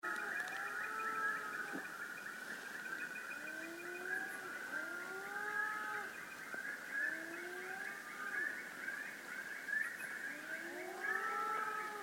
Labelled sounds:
Blyth's Tragopan (Tragopan blythii)
- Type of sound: song
- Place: Benreu, Peren, Nagaland, India
- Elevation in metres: 1900
- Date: 2018-11-07 17:00
- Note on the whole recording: It was just after sunset at 4.30 pm and spent 30 minutes listening to delightful sounds of Mountain Bamboo Partridges and Rufous-throated partridges. It was serenest moment in my life. Last birds to call were Blyth's Tragopan . There were calling from about 1500 ft above of us it seemed. But at least there were three or four birds. Called for about 5 minutes